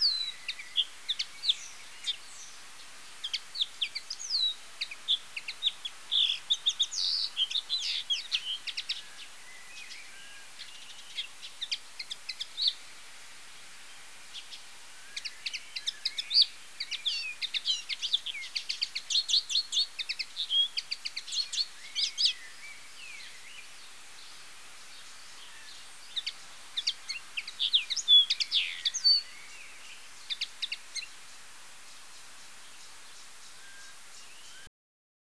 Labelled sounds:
Common Linnet (Linaria cannabina)